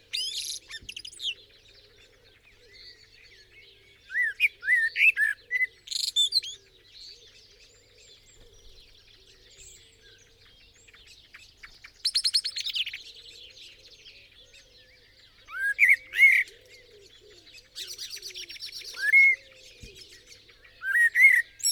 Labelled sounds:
Common Blackbird (Turdus merula)
- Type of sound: song